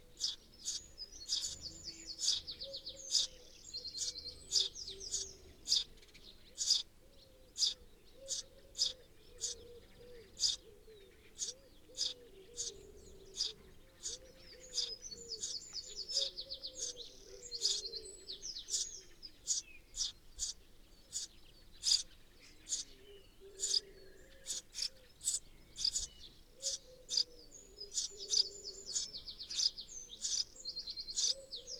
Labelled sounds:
Eurasian Tree Sparrow (Passer montanus)
- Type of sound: call